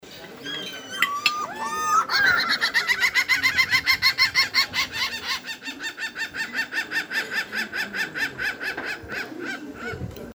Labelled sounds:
White-eyed Gull (Ichthyaetus leucophthalmus)
- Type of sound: call
- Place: Hurghada, Hurghada 2, Red Sea Governorate, Egypt
- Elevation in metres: 20
- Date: 2022-01-27 07:30